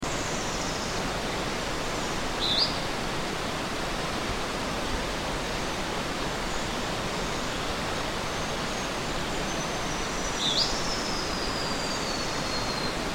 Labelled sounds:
Greenish Elaenia (Myiopagis viridicata)
- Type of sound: call, song
- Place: Rio Carreiro, Dois Lajeados, Rio Grande do Sul, Brazil
- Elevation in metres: 150
- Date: 2008-12-07